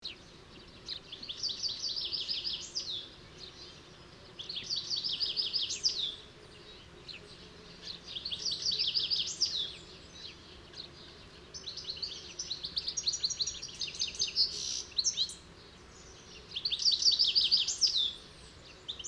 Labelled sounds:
European Goldfinch (Carduelis carduelis)
- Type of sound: song
- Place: Rotlia Stange, County of Hedmark, Norway
- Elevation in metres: 154
- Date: 2012-07-15